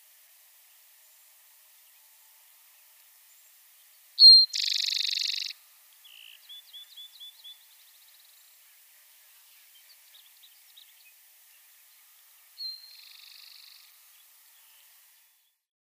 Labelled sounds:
Spotted Towhee (Pipilo maculatus)
- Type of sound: song